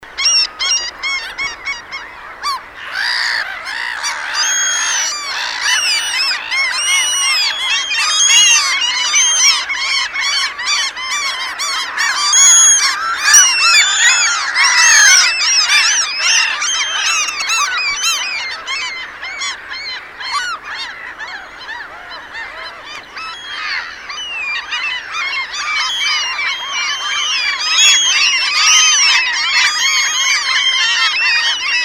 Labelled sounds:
Common Gull (Larus canus)
- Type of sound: call
- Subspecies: canus
- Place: Warszawa (near Warsaw), Warszawa, Masovian Voivodeship, Poland
- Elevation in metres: 80
- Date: 2013-04-03 11:00
- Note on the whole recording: Some hundreds birds in resting place on ice on the lake, unusually exited because they should be in colonies what is withdraw because of cold weather